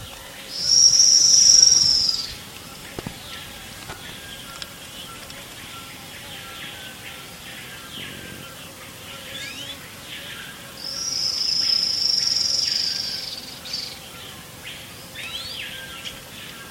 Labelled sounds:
White-tipped Swift (Aeronautes montivagus)
- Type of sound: flight call
- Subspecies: tatei
- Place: inselberg Mamilihpan, Maripasoula, French Guiana
- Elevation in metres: 320
- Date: 2018-10-10 11:00
- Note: calls from birds passing in front of the nests